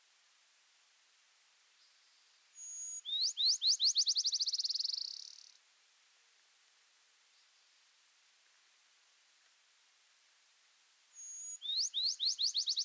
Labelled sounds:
Black-chinned Sparrow (Spizella atrogularis)
- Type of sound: song